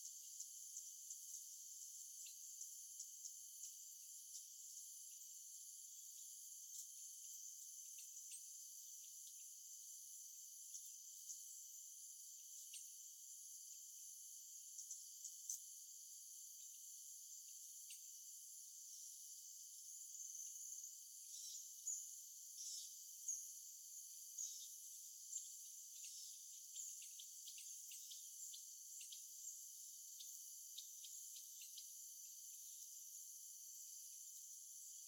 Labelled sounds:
Lanceolated Warbler (Locustella lanceolata)
- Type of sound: subsong